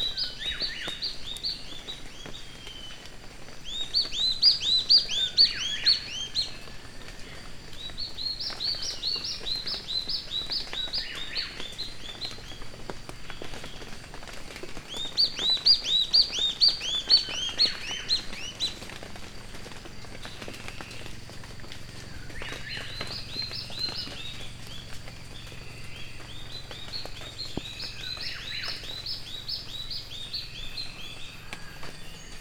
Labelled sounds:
Spot-backed Antbird (Hylophylax naevius)
- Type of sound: song